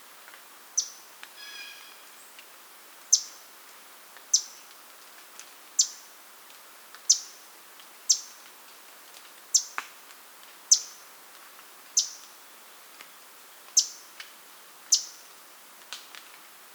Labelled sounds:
Worm-eating Warbler (Helmitheros vermivorum)